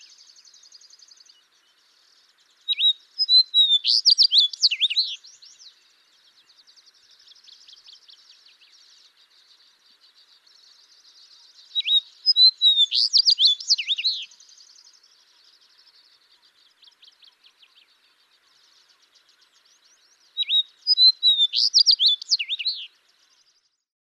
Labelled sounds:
Red Fox Sparrow (Passerella iliaca)
- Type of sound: song